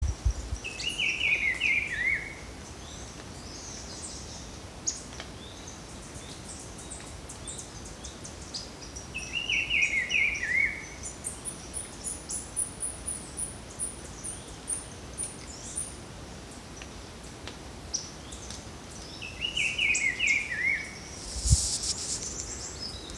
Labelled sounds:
Black-billed Peppershrike (Cyclarhis nigrirostris)
- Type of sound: song
- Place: Reserva Natural Río Ñambí, Vereda el Barro, Altaquer, Barbacoas, Nariño, Colombia
- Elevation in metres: 1400
- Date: 2018-07-29 09:30
- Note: Bird singing from canopy in dense forest. At very end of recording behind the interference a Choco Vireo sings briefly